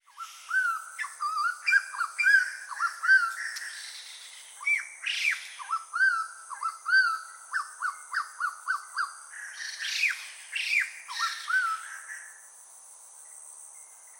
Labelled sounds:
White-crested Laughingthrush (Garrulax leucolophus)
- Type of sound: duet, song
- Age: adult
- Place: Dairy Farm Nature Park, Singapore
- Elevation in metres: 40
- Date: 2023-01-28 08:30